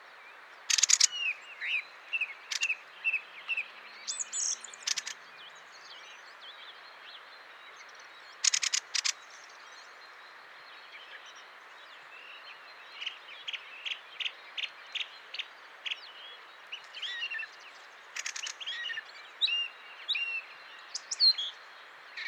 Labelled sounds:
Mistle Thrush (Turdus viscivorus)